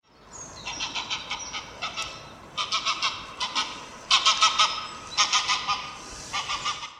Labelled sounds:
Egyptian Goose (Alopochen aegyptiaca)
- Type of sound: flight call
- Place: Genneper Parken, Eindhoven, Noord-Brabant, Netherlands
- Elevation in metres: 20
- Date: 2024-02-27 09:48